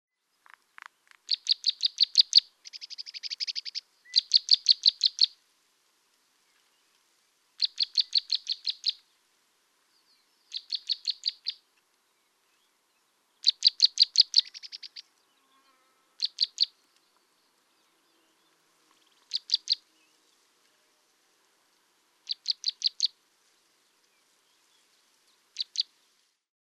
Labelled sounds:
Karoo Prinia (Prinia maculosa)
- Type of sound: song
- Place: Den Berg, Clanwilliam, Western Cape, South Africa
- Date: 2017-09-23 09:30